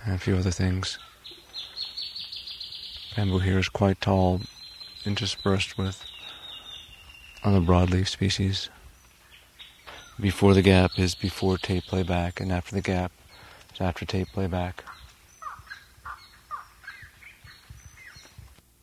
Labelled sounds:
Manu Antbird (Cercomacra manu)
- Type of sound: song